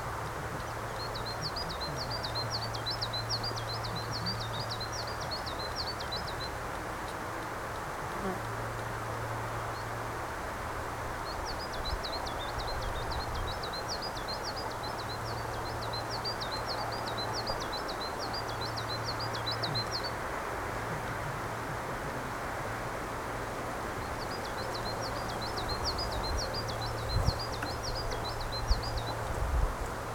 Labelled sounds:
Common Chiffchaff (Phylloscopus collybita)
- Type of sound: song